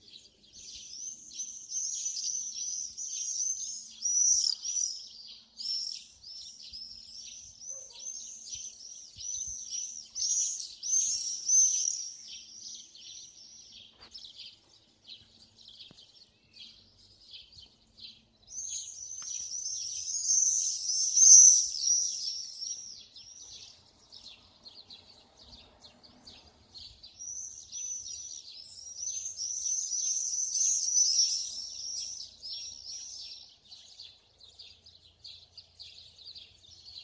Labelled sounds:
Common Swift (Apus apus)
- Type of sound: flight call
- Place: Montánchez, Cáceres, Extremadura, Spain
- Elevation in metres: 700
- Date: 2019-06-20 08:00